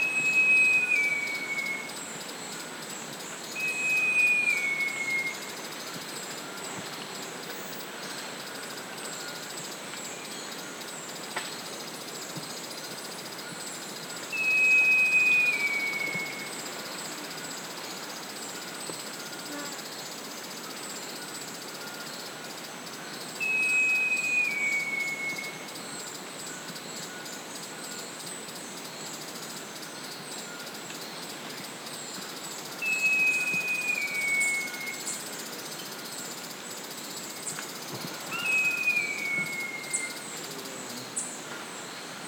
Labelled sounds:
Great Jacamar (Jacamerops aureus)
- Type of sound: song